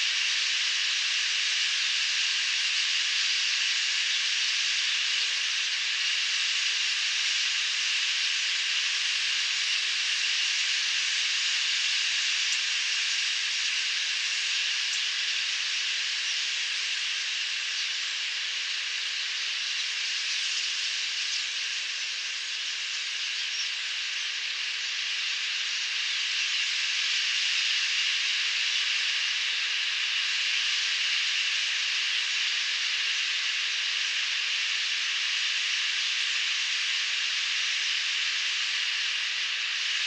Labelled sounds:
Common Starling (Sturnus vulgaris)
- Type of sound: call